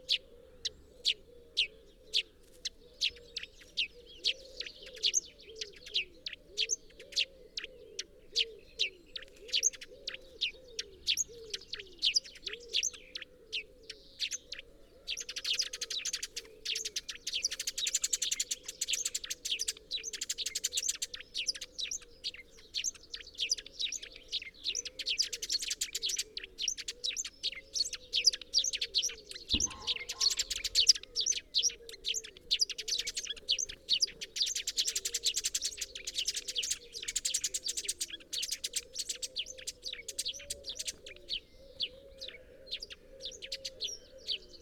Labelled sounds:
Eurasian Tree Sparrow (Passer montanus)
- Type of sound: call